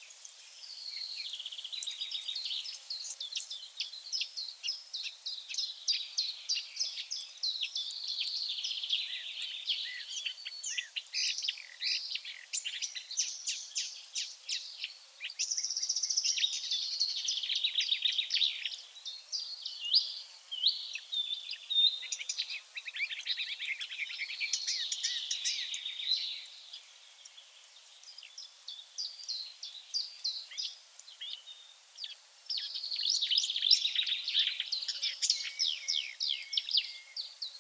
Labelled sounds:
Marsh Warbler (Acrocephalus palustris)